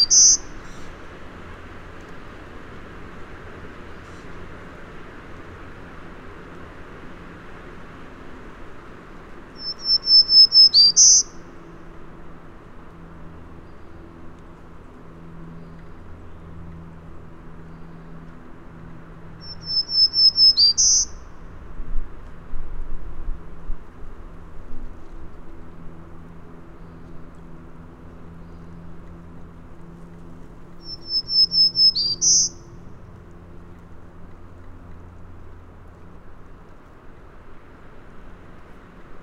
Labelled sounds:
Black-throated Green Warbler (Setophaga virens)
- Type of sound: song